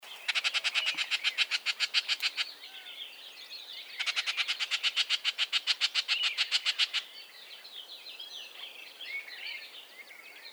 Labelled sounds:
Bullock's Oriole (Icterus bullockii)
- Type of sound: call, dawn song
- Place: Portal, Arizona, United States
- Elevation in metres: 1400
- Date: 2013-06-08 04:40
- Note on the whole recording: adult male; believed to be the other bird from prior cut (Individual No 2), but hard to tell in the dawn semi-light; singing from 2/3 height in low mesquites; some more intricate songs after 5:40